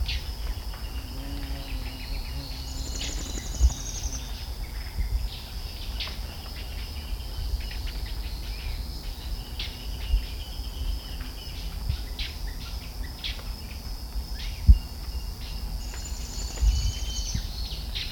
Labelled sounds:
Rufous-backed Stipplethroat (Epinecrophylla haematonota)